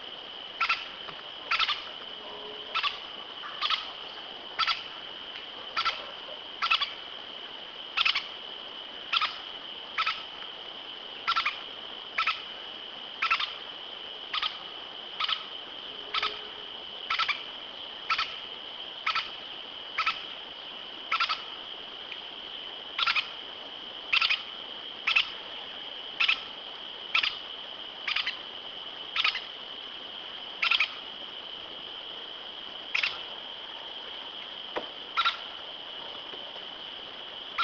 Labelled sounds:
Crimson-crested Woodpecker (Campephilus melanoleucos)
- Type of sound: song